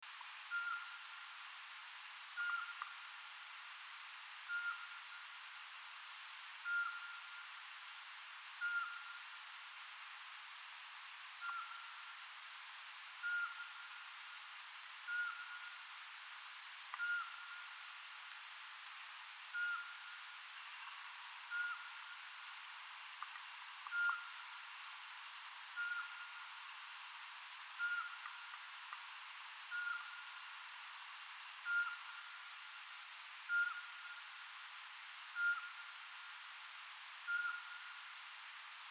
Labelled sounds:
Eurasian Pygmy Owl (Glaucidium passerinum)
- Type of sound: song
- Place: Södra Flänningen, N of Östervåla, Uppland, Sweden
- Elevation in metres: 50
- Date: 2010-03-13 18:20